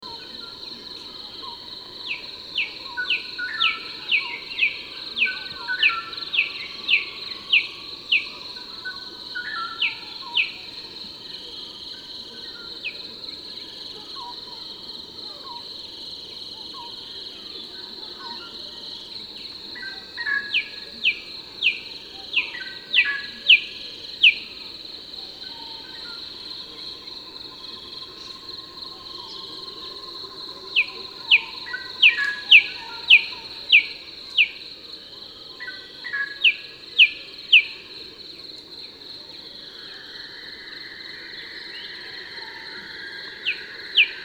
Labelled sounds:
Ashy Drongo (Dicrurus leucophaeus)
- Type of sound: song
- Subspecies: bondi
- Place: Yok Don National Park, Đắk Lắk, Vietnam
- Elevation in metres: 190
- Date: 2017-02-10 06:39
- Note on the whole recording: Single bird, some 10m up and 25m away in good (dry) forest